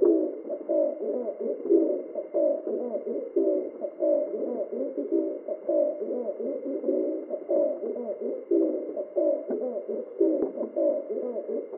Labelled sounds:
Nkulengu Rail (Himantornis haematopus)
- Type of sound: song